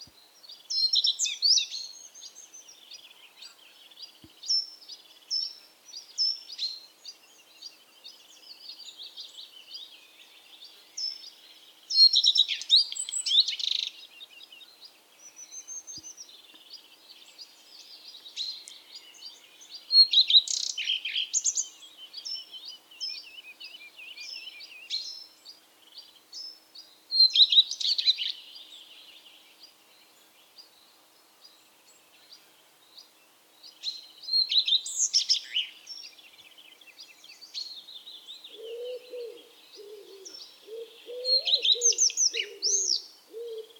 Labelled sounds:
Common Redstart (Phoenicurus phoenicurus)
- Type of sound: song
- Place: Kalmthout, Antwerpen, Vlaanderen, Belgium
- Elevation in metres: 30
- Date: 2020-04-07 00:00